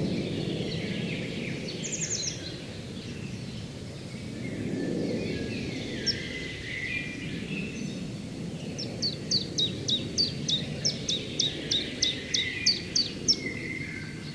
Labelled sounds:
Common Chiffchaff (Phylloscopus collybita)